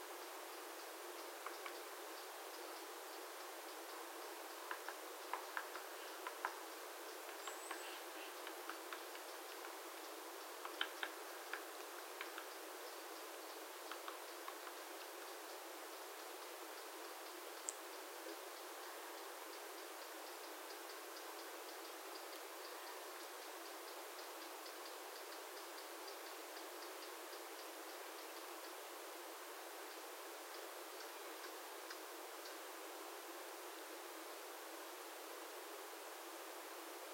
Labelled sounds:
Great Spotted Woodpecker (Dendrocopos major)
- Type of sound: drumming